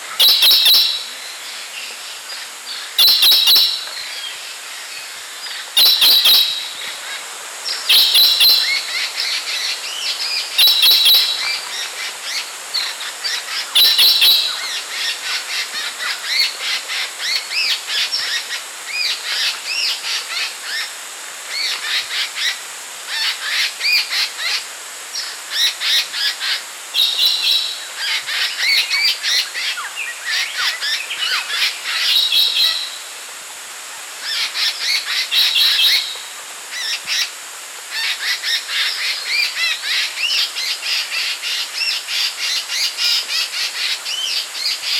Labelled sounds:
Sri Lanka Blue Magpie (Urocissa ornata)
- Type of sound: call
- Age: adult
- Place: Kalawana (near Weddagala), Ratnapura, Sabaragamuwa Province, Sri Lanka
- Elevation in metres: 440
- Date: 2007-03-08 10:00
- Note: below old entrance gate